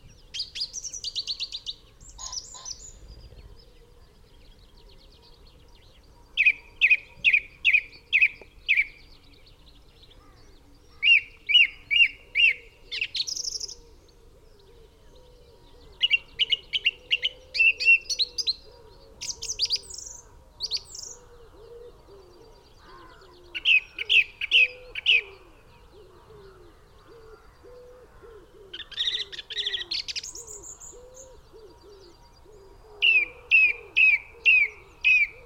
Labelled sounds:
Song Thrush (Turdus philomelos)
- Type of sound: song